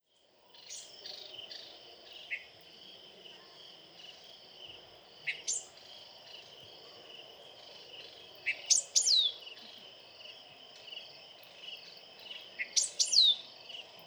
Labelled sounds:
Kurrichane Thrush (Turdus libonyana)
- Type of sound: call
- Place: Hlane Camp, Hlane National Park, Swaziland
- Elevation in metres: 280
- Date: 2017-03-12 18:34